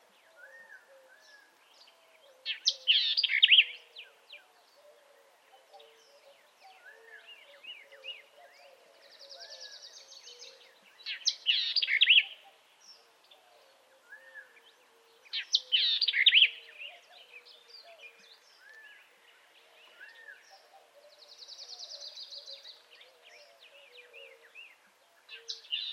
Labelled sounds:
White-eyed Vireo (Vireo griseus)
- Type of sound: song